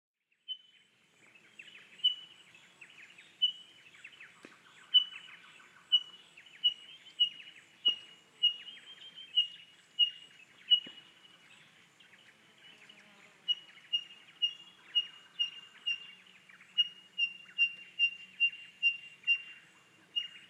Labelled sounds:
Eastern Yellow Robin (Eopsaltria australis)
- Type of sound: song
- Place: Dunn's Swamp, Wollemi National Park, New South Wales, Australia
- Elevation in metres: 650
- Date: 2020-06-30 06:30